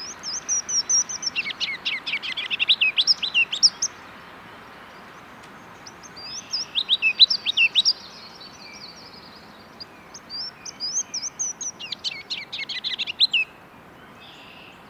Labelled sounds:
Ruby-crowned Kinglet (Corthylio calendula)
- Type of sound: song